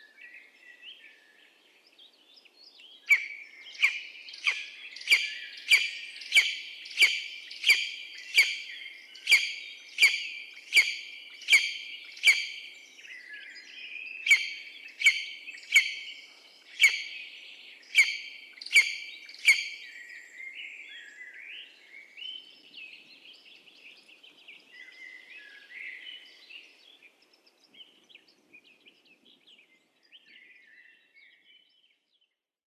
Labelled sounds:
Lesser Spotted Eagle (Clanga pomarina)
- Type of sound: call